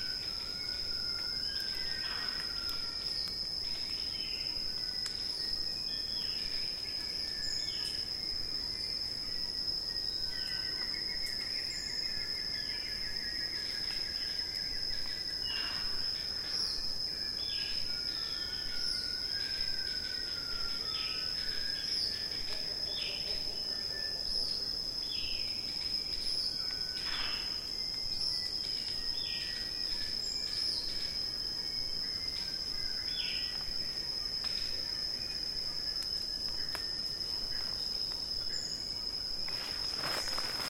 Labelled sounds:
Yellow Longbill (Macrosphenus flavicans)
- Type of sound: song